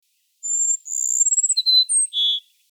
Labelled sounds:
Cassin's Sparrow (Peucaea cassinii)
- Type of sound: song
- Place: Lazy UO Ranch, Las Animas County, Colorado, United States
- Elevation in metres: 1700
- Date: 2014-05-25 06:45